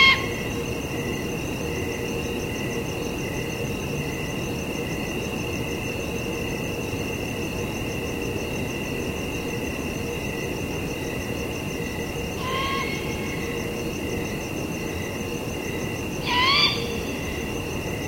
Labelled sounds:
Great Horned Owl (Bubo virginianus)
- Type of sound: begging call